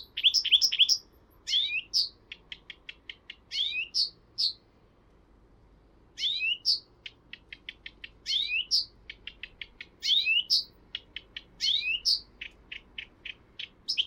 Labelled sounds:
Blyth's Reed Warbler (Acrocephalus dumetorum)
- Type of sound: song